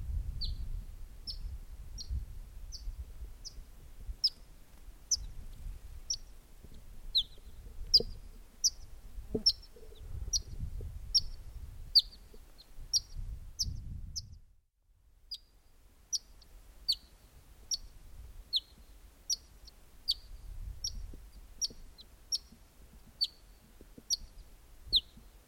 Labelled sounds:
Grey-necked Bunting (Emberiza buchanani)
- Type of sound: alarm call, call
- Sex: female
- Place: Enbekshikazakh District, Almaty Province, Kazakhstan
- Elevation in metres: 1200
- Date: 2017-06-28 11:00
- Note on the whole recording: Agitation calls and occasional flight calls of probable adult female with nest nearby in low, arid hills above plain. Presumably nest nearby; singing males and fledged juveniles also in vicinity. Two cuts taken several minutes apart included